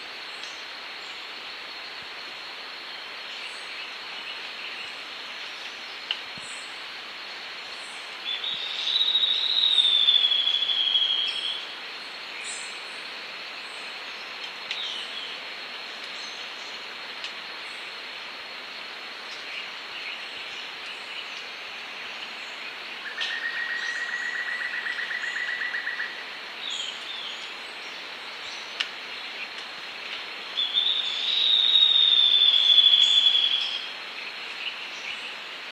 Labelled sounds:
Rufous-breasted Leaftosser (Sclerurus scansor)
- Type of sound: song